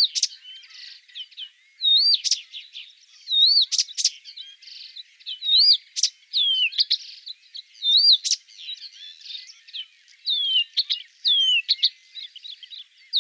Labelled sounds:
Blyth's Reed Warbler (Acrocephalus dumetorum)
- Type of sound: song